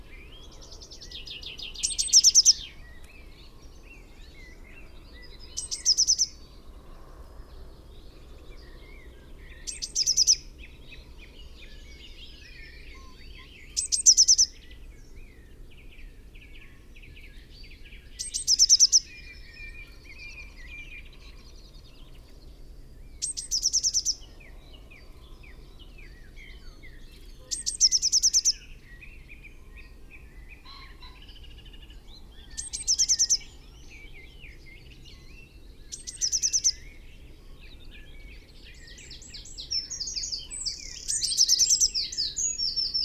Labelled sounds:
Great Tit (Parus major)
- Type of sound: call
- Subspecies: newtoni
- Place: Ryedale District (near West Lutton), North Yorkshire, England, United Kingdom
- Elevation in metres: 100
- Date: 2018-05-15 06:10